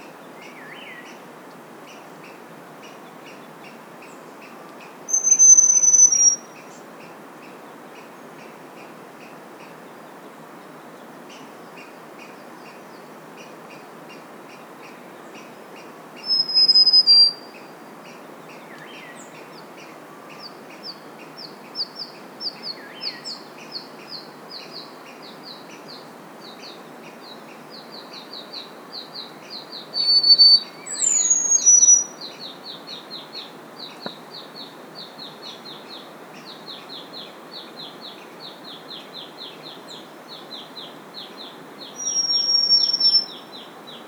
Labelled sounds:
Mountain Tailorbird (Phyllergates cucullatus)
- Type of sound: song